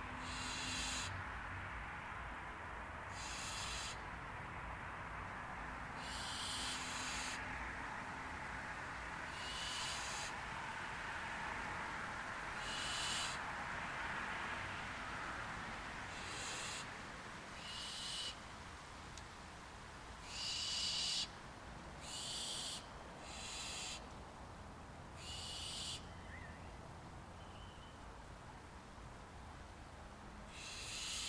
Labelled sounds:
Western Barn Owl (Tyto alba)